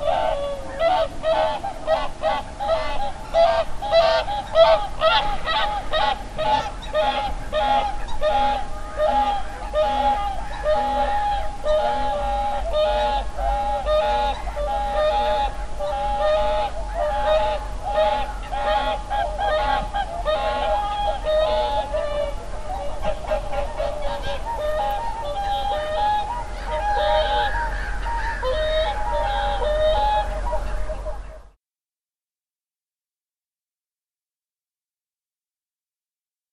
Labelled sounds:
Whooper Swan (Cygnus cygnus)
- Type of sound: call